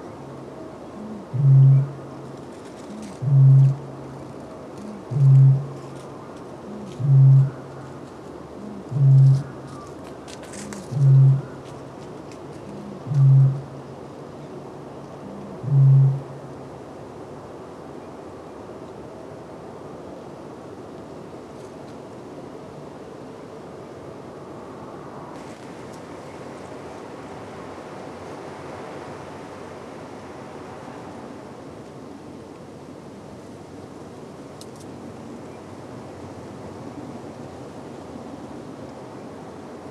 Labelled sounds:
Eurasian Bittern (Botaurus stellaris)
- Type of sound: song